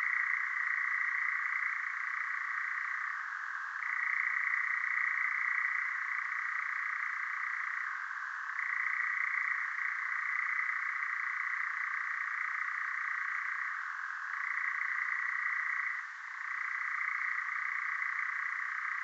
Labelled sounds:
European Nightjar (Caprimulgus europaeus)
- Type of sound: song